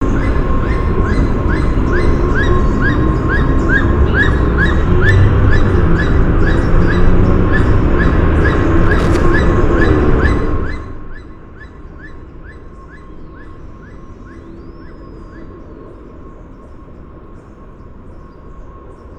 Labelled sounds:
Andean Guan (Penelope montagnii)
- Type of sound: alarm call
- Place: Bogotá, Cerros Orientales, Sede Venado de Oro, Instituto Alexander von Humboldt, Colombia
- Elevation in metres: 2800
- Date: 2015-09-09 09:00
- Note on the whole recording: la grabación fue hecha en los cerros orientales de la ciudad de Bogotá, en una cañada, la matriz del paisaje esta dominada por pinos y eucaliptos. Sin embargo, esfuerzos de restauración han venido siendo implementados en la sede del venado de oro del Instituto Humboldt desde el 2014